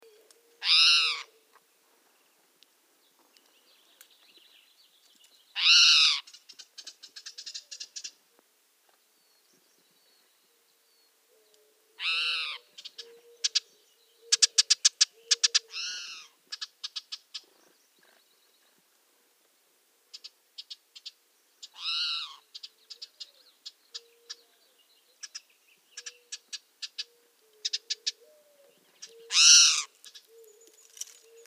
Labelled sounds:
Spotted Towhee (Pipilo maculatus)
- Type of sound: call
- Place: Round Valley, Chiricahua Mountains, Cochise Co., Arizona, United States
- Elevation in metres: 1300
- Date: 2020-03-29 07:50
- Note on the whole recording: calls from a wintering bird a meter up in a leafless hackberry; interval shortened at 0:08 by 39 seconds